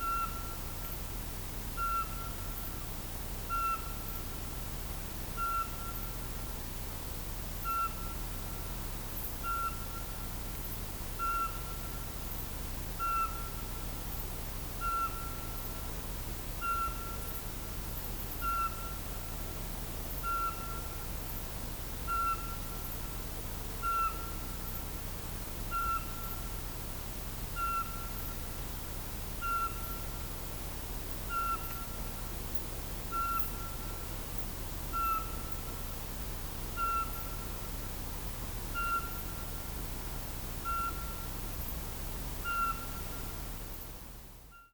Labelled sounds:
Eurasian Pygmy Owl (Glaucidium passerinum)
- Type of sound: song